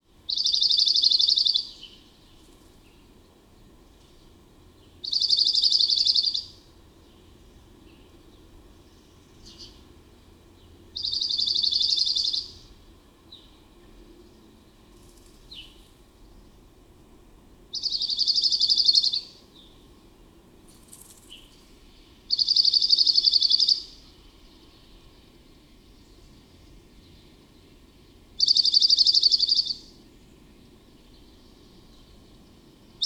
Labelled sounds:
Dark-eyed Junco (Junco hyemalis)
- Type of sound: call
- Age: adult
- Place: Toronto, Toronto Division, Ontario, Canada
- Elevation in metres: 120
- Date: 2019-04-17 07:00
- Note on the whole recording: Homemade parabolic using EM172s. Trill calls